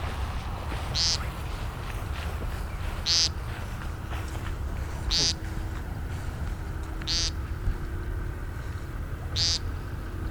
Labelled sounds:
American Woodcock (Scolopax minor)
- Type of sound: flight call, song
- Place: Maumee Bay SP, Ohio, United States
- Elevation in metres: 180
- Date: 2018-05-08 21:30
- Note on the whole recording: Natural vocalization. Both beent and twitter